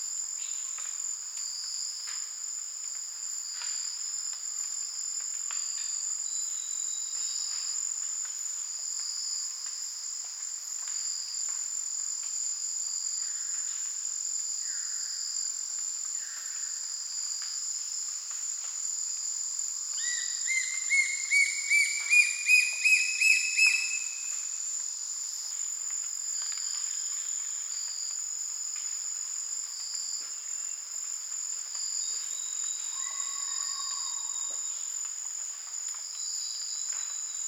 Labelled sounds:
Moluccan Goshawk (Accipiter henicogrammus)
- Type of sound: song